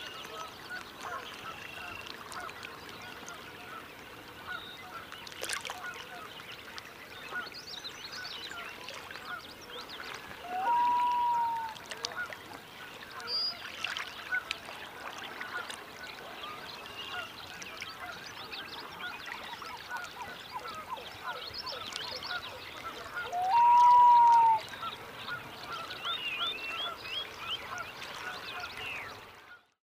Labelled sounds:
Common Loon (Gavia immer)
- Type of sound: call